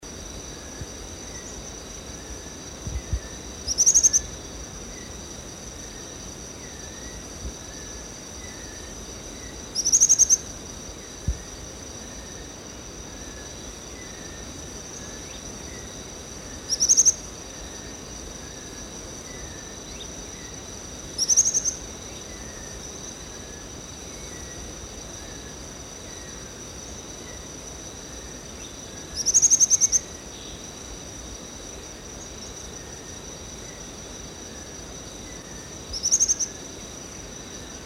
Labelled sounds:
Tropical Kingbird (Tyrannus melancholicus)
- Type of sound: call
- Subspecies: melancholicus
- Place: Zamora-Chinchipe: 2 km SW Palanda, Ecuador
- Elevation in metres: 1200
- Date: 2003-02-07 16:17